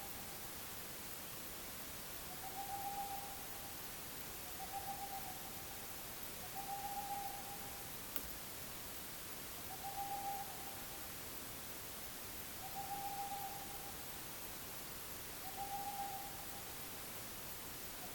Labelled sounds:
Boreal Owl (Aegolius funereus)